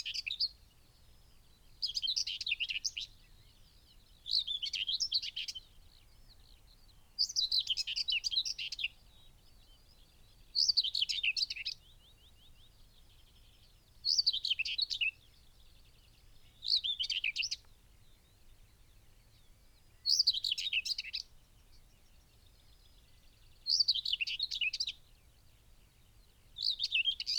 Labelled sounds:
Common Whitethroat (Curruca communis)
- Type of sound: song